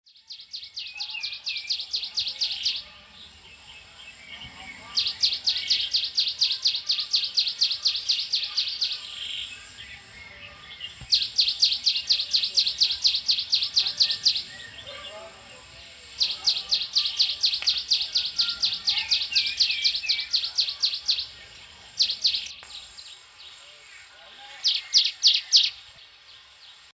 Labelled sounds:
Rufescent Prinia (Prinia rufescens)
- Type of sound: song
- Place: Vietnam